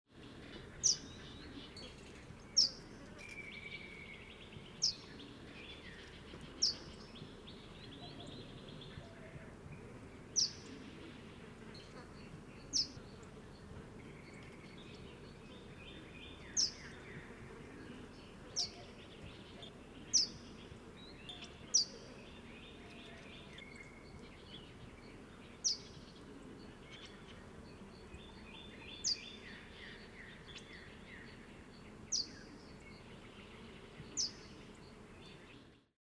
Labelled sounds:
Verdin (Auriparus flaviceps)
- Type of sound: call
- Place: Rio Grande Village, Big Bend National Park, Brewster Co., Texas, United States
- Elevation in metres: 564
- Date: 2011-06-17 07:58